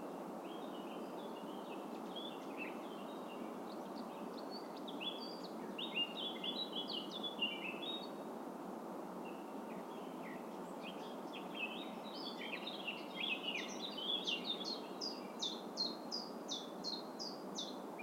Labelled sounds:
Eurasian Blackcap (Sylvia atricapilla)
- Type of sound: song